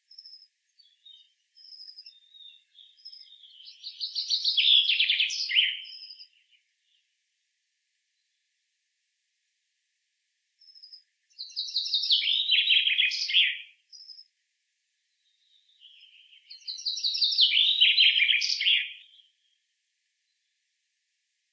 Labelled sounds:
Common Chaffinch (Fringilla coelebs)
- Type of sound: song